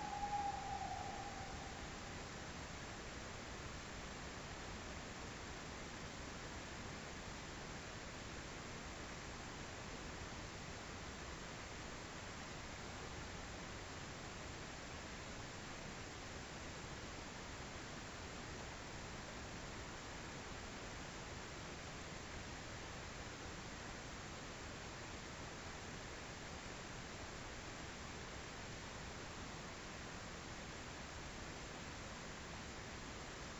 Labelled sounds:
Tawny Owl (Strix aluco)
- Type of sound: song